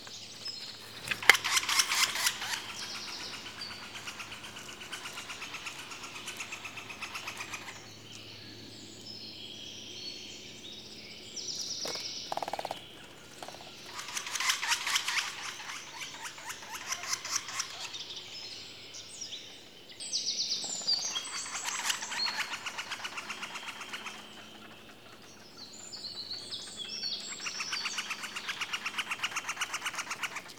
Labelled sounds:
Eurasian Three-toed Woodpecker (Picoides tridactylus)
- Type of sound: call, flight call
- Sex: male
- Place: Czarna Białostocka (near Gmina Czarna Białostocka), białostocki, Podlaskie Voivodeship, Poland
- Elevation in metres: 140
- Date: 2014-03-23 10:00
- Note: Conflict between two males, cut in 20 sec